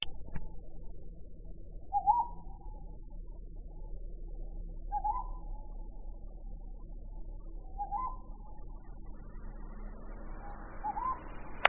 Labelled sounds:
Ryukyu Scops Owl (Otus elegans)
- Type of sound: call
- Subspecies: elegans
- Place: Myakojima Island, Japan
- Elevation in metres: 30
- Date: 2013-06-15 19:00